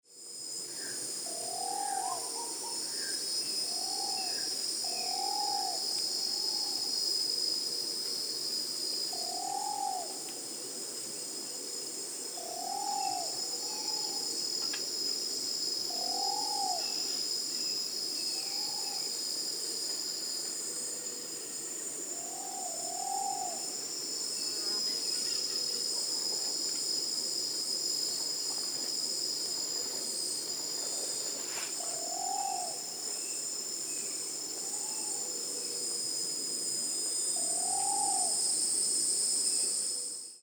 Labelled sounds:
Dusky Pigeon (Patagioenas goodsoni)
- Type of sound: call, song
- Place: El Valle-Utría National Park Trail, Colombia
- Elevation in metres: 30
- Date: 2017-01-26 08:26
- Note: Habitat: secondary forest, fields